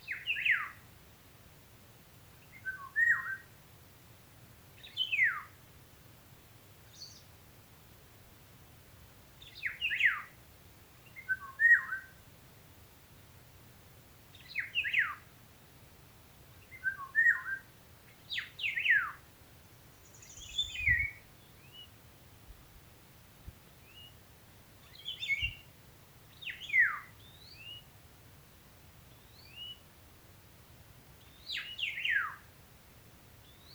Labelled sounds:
Eurasian Golden Oriole (Oriolus oriolus)